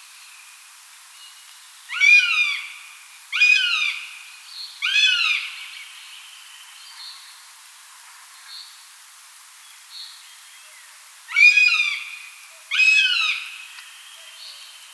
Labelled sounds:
Northern Goshawk (Accipiter gentilis)
- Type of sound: call